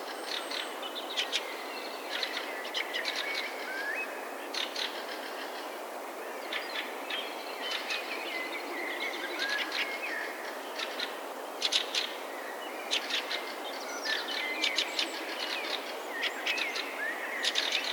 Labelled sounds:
Fieldfare (Turdus pilaris)